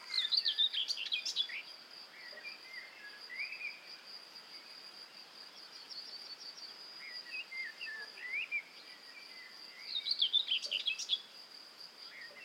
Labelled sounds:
Common Whitethroat (Curruca communis)
- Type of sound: song